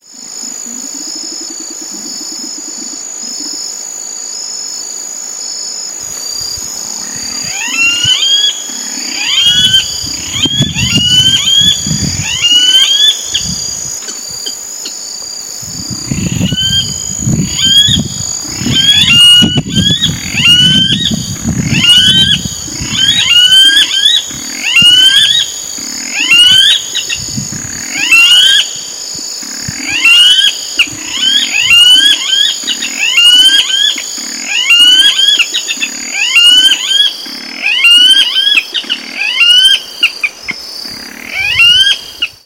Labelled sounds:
Blackish Rail (Pardirallus nigricans)
- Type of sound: song
- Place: Serra do Mar State Park. Cunha, Brazil
- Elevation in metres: 1100
- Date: 2013-05-04 07:00